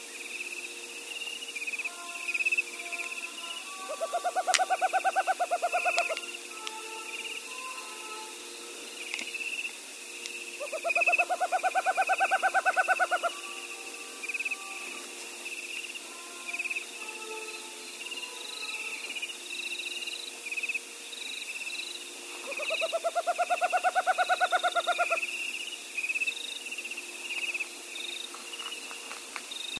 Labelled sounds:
Koepcke's Screech Owl (Megascops koepckeae)
- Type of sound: song